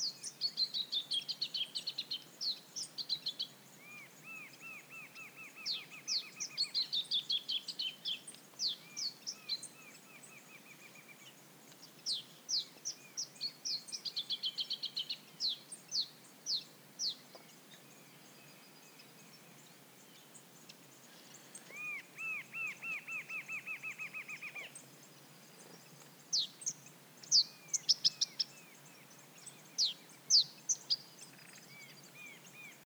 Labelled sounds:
Southern Yellowthroat (Geothlypis velata)
- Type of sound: song